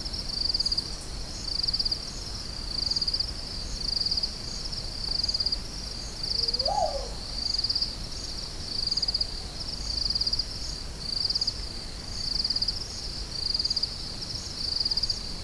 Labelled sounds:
African Wood Owl (Strix woodfordii)
- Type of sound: call